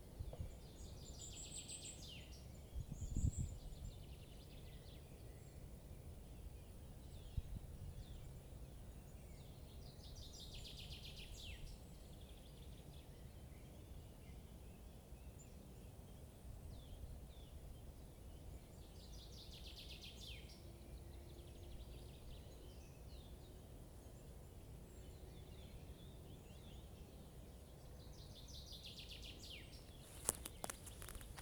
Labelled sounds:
Common Chaffinch (Fringilla coelebs)
- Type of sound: song